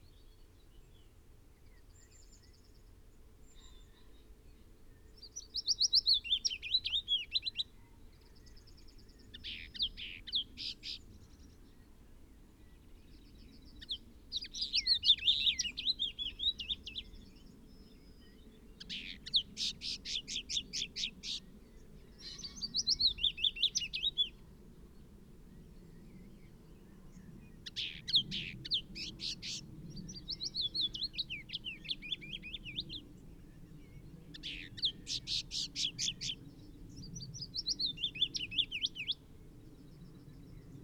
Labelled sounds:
Willow Warbler (Phylloscopus trochilus)